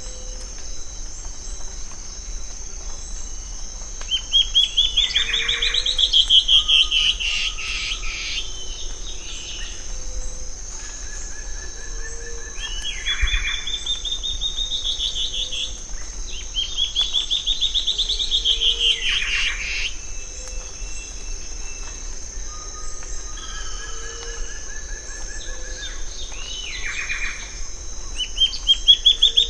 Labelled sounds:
Band-tailed Antbird (Hypocnemoides maculicauda)
- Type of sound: song